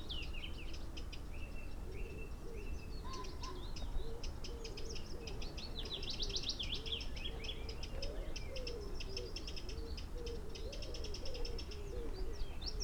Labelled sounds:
Willow Warbler (Phylloscopus trochilus)
- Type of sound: song